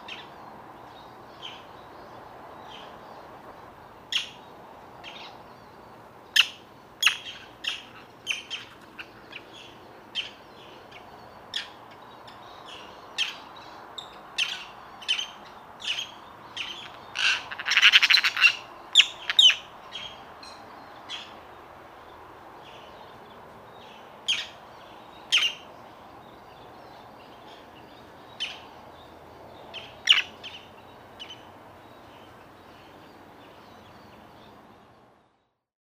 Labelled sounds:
Roseate Tern (Sterna dougallii)
- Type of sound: flight call